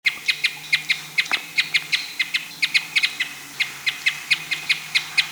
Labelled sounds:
Parrot Crossbill (Loxia pytyopsittacus)
- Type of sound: alarm call
- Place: S Hästingsflotten, Sweden
- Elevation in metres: 260
- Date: 2024-02-18 08:25
- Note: Same Individual as XC875685